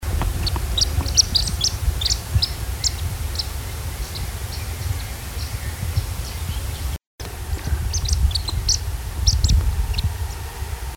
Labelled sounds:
Eurasian Woodcock (Scolopax rusticola)
- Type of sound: call
- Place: Hallands Väderö, Sweden
- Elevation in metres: 5
- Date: 2018-05-18 21:40